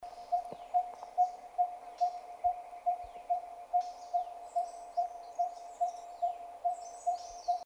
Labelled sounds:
Malabar Barbet (Psilopogon malabaricus)
- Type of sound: call
- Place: Bhati, South Goa, Goa, India
- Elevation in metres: 340
- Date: 2015-11-15 01:00